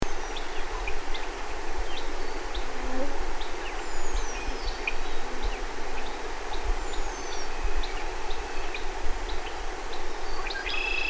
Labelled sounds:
Least Flycatcher (Empidonax minimus)
- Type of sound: call, flight song, song
- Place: 3 km south of Fishing Lake, SK, Canada
- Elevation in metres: 3
- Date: 2013-06-04 20:43
- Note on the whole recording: sun set Recorded on a Marantz PMD661 recorder using a Sennheiser ME66 microphone